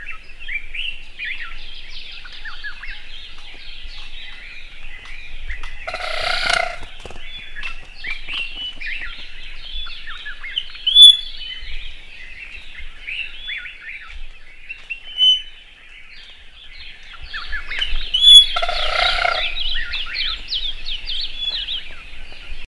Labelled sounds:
African Broadbill (Smithornis capensis)
- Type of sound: song